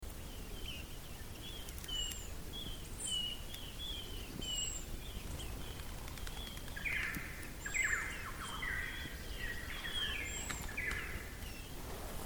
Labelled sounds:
Heuglin's White-eye (Zosterops poliogastrus)
- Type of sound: call
- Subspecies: poliogastrus
- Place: Menagesha National Forest, Ethiopia
- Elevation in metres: 2600
- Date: 2010-12-18 8:30